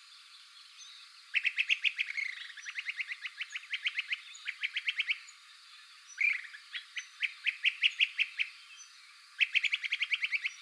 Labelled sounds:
Brown-crested Flycatcher (Myiarchus tyrannulus)
- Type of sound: call